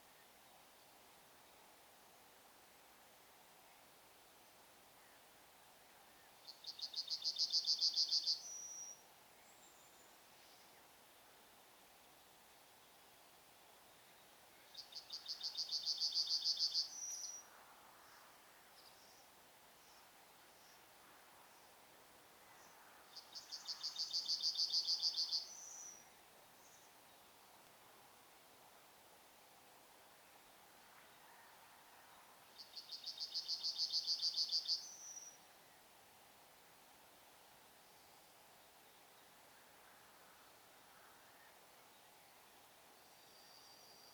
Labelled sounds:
Yellowhammer (Emberiza citrinella)
- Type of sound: song